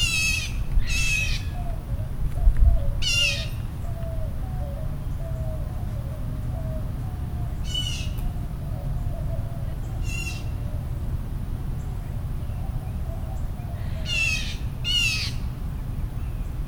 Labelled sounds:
Blue Jay (Cyanocitta cristata)
- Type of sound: song